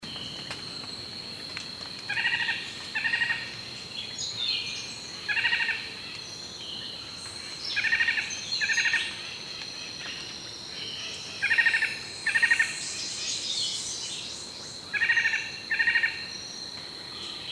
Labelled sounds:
Santa Marta Foliage-gleaner (Clibanornis rufipectus)
- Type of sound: song
- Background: Myiothlypis conspicillata (song), Henicorhina (song), Ramphastos sulfuratus (song)
- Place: Magdalena: San Lorenzo ridge, Sierra Nevada de Santa Marta, Colombia
- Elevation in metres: 1780
- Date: 2007-02-08 06:10
- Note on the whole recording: Photographed. Humid forest. Krabbe (2008) cut 1. Tape reference: A 113-125